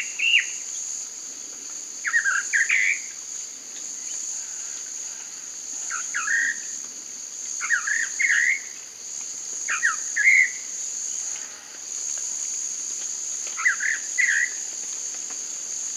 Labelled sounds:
Tropical Mockingbird (Mimus gilvus)
- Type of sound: song